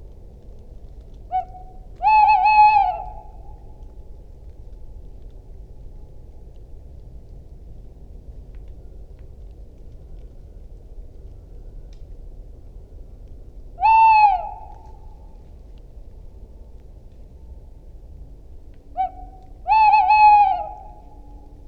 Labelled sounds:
Tawny Owl (Strix aluco)
- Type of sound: song